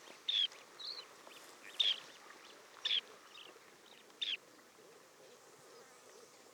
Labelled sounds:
Dunlin (Calidris alpina)
- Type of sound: flight call
- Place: Durgun, Khovd, Mongolia
- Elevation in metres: 1200
- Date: 2022-09-03 09:00